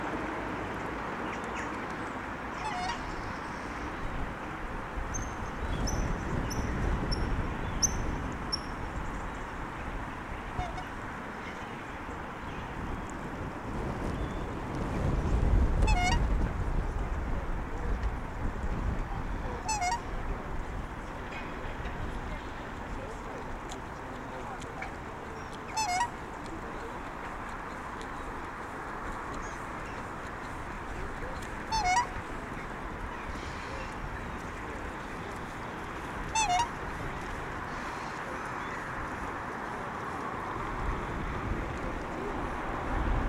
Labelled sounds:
Black Swan (Cygnus atratus)
- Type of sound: call
- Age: adult
- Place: Cork Lough, Cork city, Co. Cork, Ireland
- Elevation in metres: 20
- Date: 2020-11-10 10:30
- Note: adult feral bird at The Lough fairly close, has been present here for a few years lsp1, em172